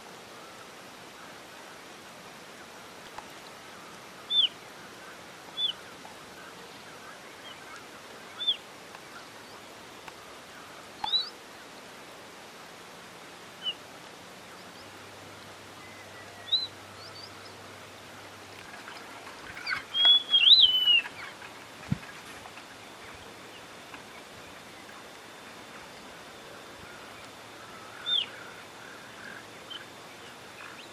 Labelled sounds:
Grey Monjita (Nengetus cinereus)